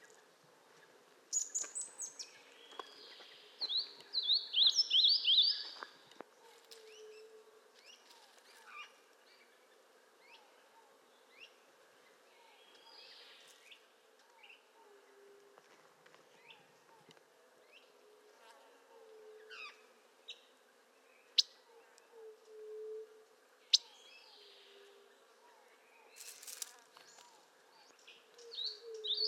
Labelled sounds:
Red-breasted Chat (Granatellus venustus)